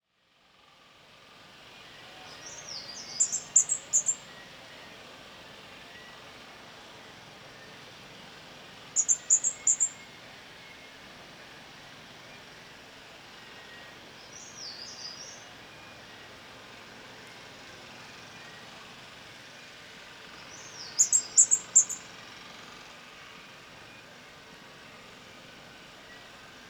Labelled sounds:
Fire-breasted Flowerpecker (Dicaeum ignipectus)
- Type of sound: call, song
- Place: Heilongtan Park, Lijiang, Yunnan, China
- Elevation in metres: 2400
- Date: 2021-07-12 09:52